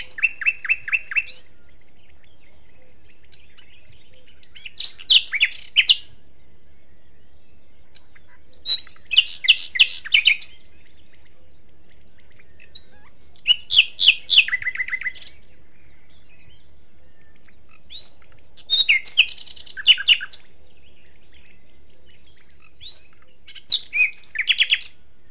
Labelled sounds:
Common Nightingale (Luscinia megarhynchos)